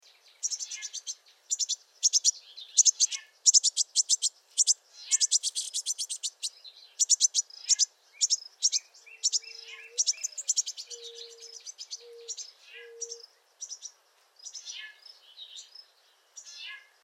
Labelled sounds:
Lucy's Warbler (Leiothlypis luciae)
- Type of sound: begging call
- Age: juvenile
- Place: San Bernardino National Wildlife Refuge, Cochise County, Arizona, United States
- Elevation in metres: 1100
- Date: 2020-07-03 11:37
- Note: begging juvenile(s), probably getting fed (naked eye in dense vegetation), a few meters up in mesquites